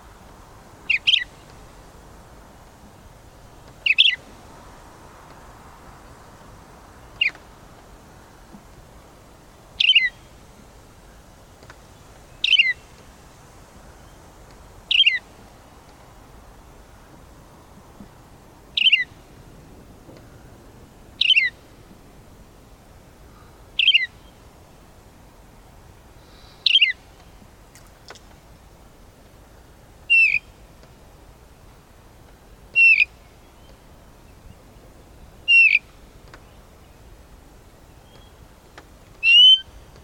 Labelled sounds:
Eastern Clapper Lark (Mirafra fasciolata)
- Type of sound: call